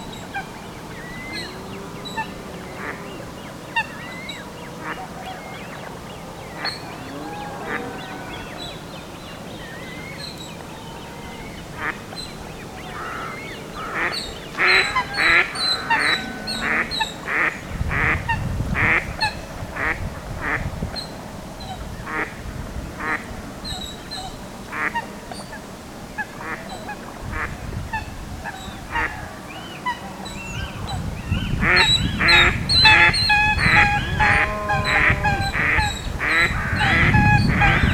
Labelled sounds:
Mallard (Anas platyrhynchos)
- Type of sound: alarm call